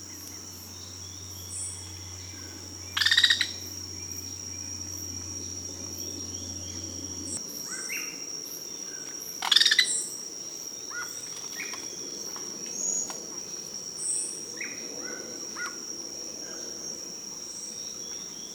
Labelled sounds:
Eye-ringed Tody-Tyrant (Hemitriccus orbitatus)
- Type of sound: song